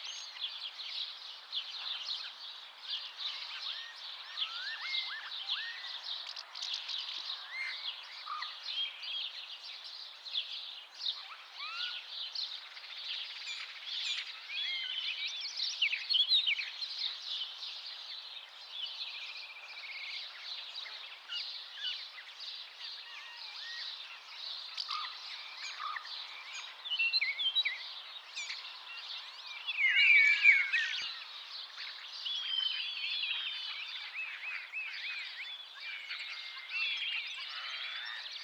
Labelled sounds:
Common Starling (Sturnus vulgaris)